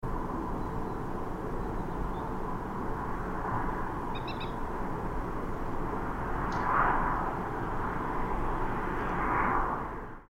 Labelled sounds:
Common Moorhen (Gallinula chloropus)
- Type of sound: nocturnal flight call
- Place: Pihlajamäki, Helsinki, Uusimaa, Finland
- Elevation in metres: 40
- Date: 2024-04-13 01:53